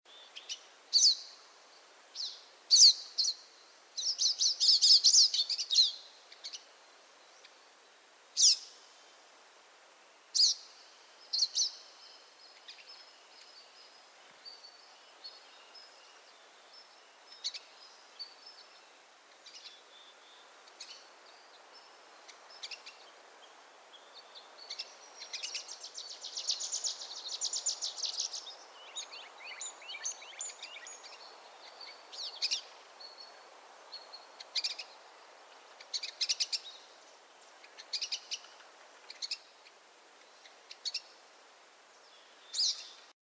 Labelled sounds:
Pine Siskin (Spinus pinus)
- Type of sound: call
- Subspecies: macropterus
- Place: La Corona Arriba, Sierra San Pedro Martir, Baja California, Mexico
- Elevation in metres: 2300
- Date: 2001-06-15 07:40
- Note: 2nd recording of these birds